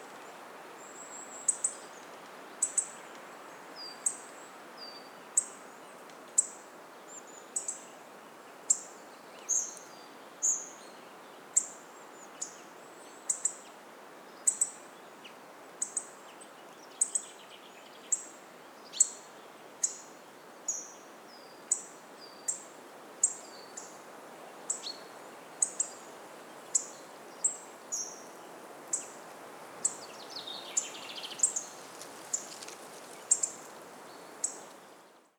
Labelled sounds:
Hawfinch (Coccothraustes coccothraustes)
- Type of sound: call